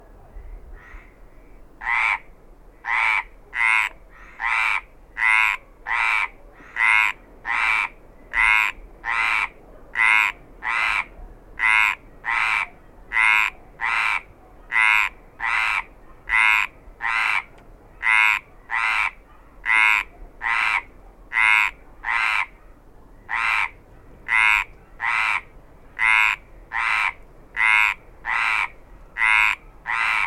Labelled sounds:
Mediterranean Tree Frog (Hyla meridionalis)
- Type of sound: advertisement call
- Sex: male
- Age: adult
- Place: Isla de la Gomera (near Valle Gran Rey), Santa Cruz de Tenerife, Canarias, Spain
- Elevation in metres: 10
- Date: 2017-01-19 11:00